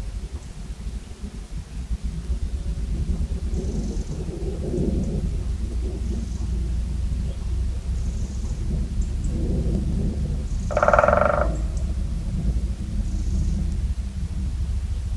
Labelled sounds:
Great Spotted Woodpecker (Dendrocopos major)